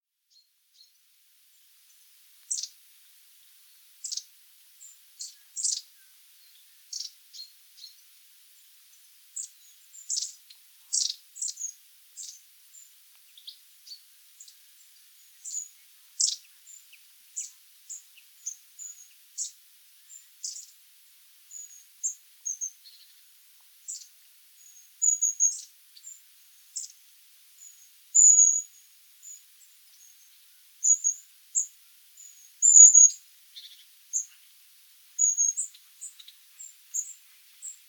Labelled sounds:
Long-tailed Tit (Aegithalos caudatus)
- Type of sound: call, flight call
- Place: Oosterend Terschelling, Terschelling, Friesland, Netherlands
- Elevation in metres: 0
- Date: 2017-09-24 11:05